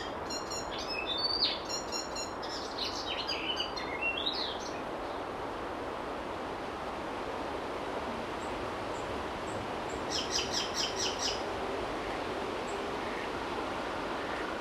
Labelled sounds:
Icterine Warbler (Hippolais icterina)
- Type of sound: song